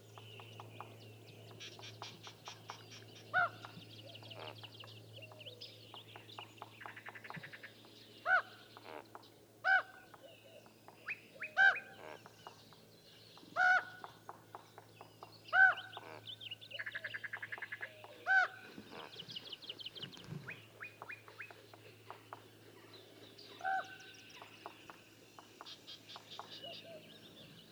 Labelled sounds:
Northern Raven (Corvus corax)
- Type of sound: call